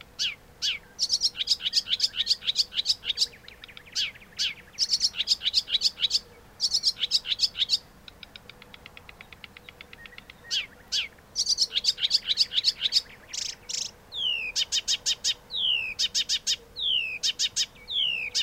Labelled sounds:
Blyth's Reed Warbler (Acrocephalus dumetorum)
- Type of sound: song